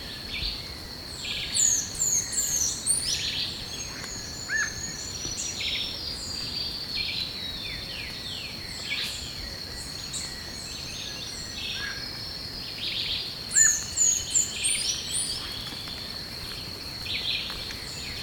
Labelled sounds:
Chestnut-headed Tanager (Thlypopsis pyrrhocoma)
- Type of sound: song
- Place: PP Urugua-i, Misiones, Argentina
- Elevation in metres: 320
- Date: 2018-12-02 08:00